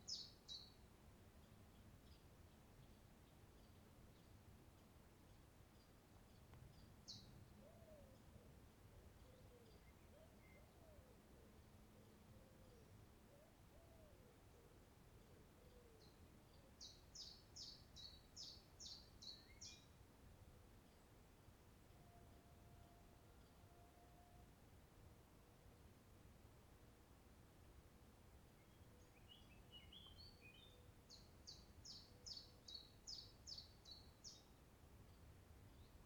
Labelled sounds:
Common Chiffchaff (Phylloscopus collybita)